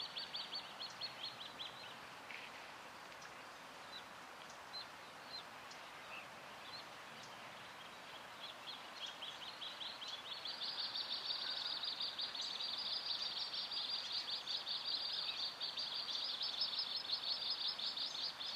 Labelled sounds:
Little Grebe (Tachybaptus ruficollis)
- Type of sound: begging call